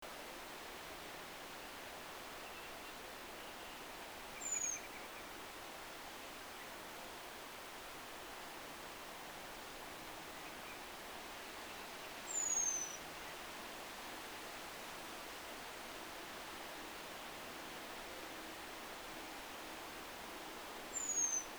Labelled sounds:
Eurasian Penduline Tit (Remiz pendulinus)
- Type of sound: call
- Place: Balatonlelle, Fonyódi, Somogy County, Hungary
- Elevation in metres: 10
- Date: 2018-05-21 13:00